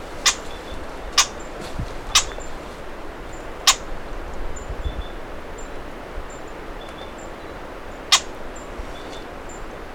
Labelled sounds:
Tepui Foliage-gleaner (Syndactyla roraimae)
- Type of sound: call
- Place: Acampamento base do Monte Roraima, Venezuela
- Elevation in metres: 1900
- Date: 2017-02-04 07:00